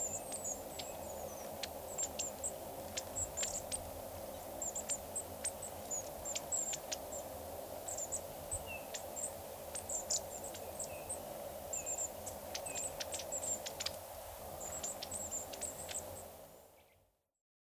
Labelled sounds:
Long-tailed Tit (Aegithalos caudatus)